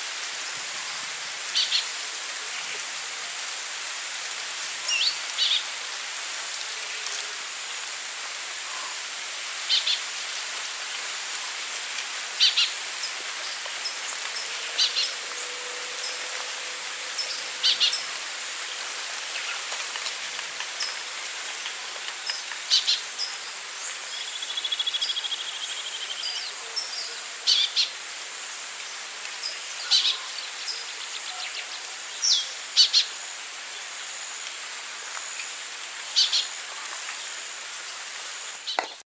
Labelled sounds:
Caqueta Seedeater (Sporophila murallae)
- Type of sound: call